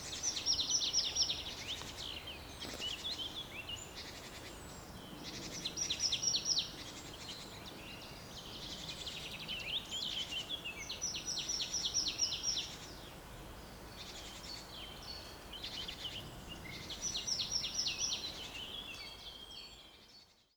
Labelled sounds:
Marsh Tit (Poecile palustris)
- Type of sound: song